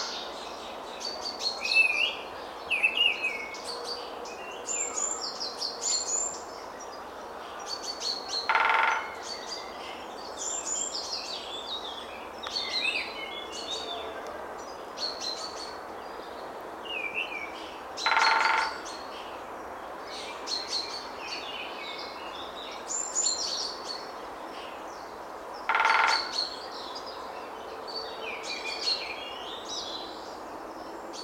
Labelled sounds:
Great Spotted Woodpecker (Dendrocopos major)
- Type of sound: drumming